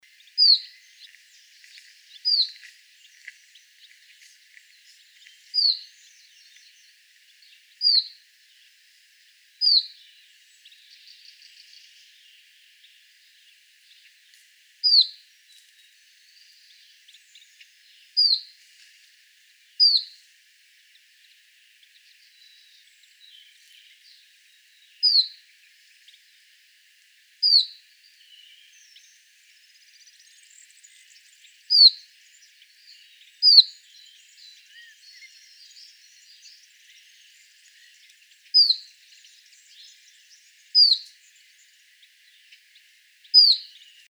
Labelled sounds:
Iberian Chiffchaff (Phylloscopus ibericus)
- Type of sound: call
- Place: Ervedal, Avis, Portalegre, Portugal
- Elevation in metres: 200
- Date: 2021-04-18 20:00